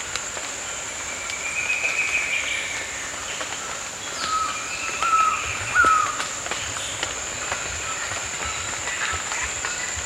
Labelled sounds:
Black-throated Trogon (Trogon rufus)
- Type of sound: song